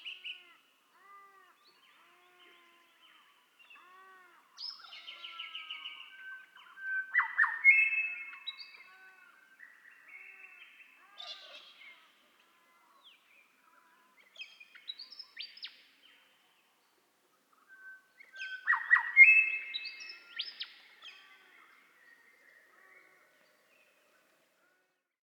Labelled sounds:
Grey Shrikethrush (Colluricincla harmonica)
- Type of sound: song